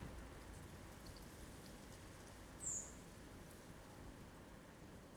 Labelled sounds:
Redwing (Turdus iliacus)
- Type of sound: nocturnal flight call
- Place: Brabrand, Aarhus Municipality, Central Denmark Region, Denmark
- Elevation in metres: 50
- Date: 2023-11-03 21:44
- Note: Spectral De-Noise with RX - normalized